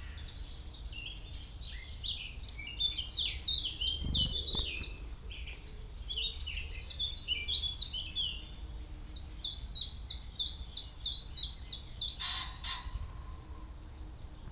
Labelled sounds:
Common Chiffchaff (Phylloscopus collybita)
- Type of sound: song